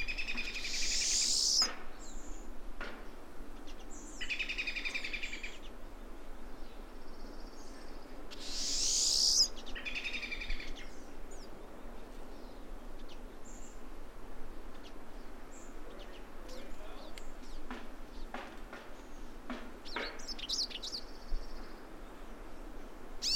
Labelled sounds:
Pine Siskin (Spinus pinus)